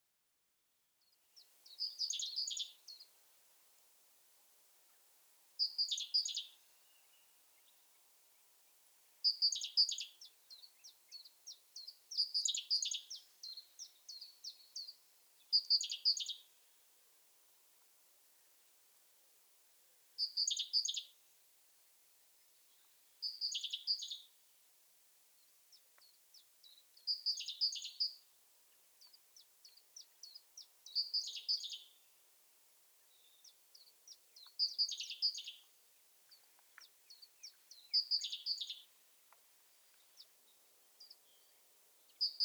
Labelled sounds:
Great Tit (Parus major)
- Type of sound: call
- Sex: male
- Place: Helgøya, Ringsaker, Hedmark, Norway
- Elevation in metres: 280
- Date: 2016-04-20 11:06